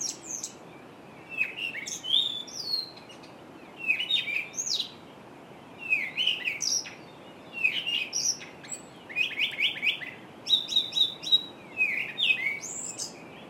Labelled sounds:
Cape Robin-Chat (Cossypha caffra)